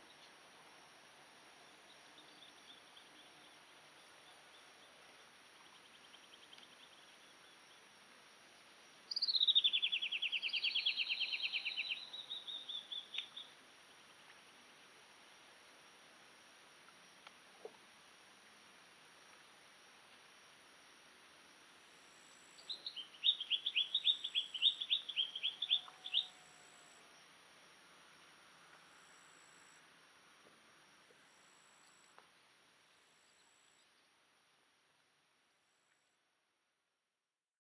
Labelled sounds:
Western Rock Nuthatch (Sitta neumayer)